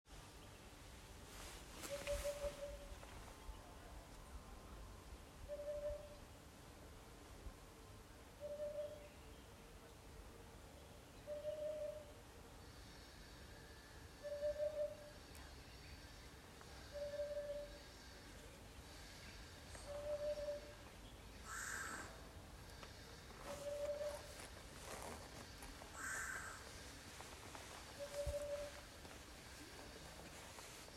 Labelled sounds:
Eurasian Hoopoe (Upupa epops)
- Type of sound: alarm call, call, song
- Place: Dali Ancient City, Dali, Yunnan, China
- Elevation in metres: 2000
- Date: 2022-04-07 16:08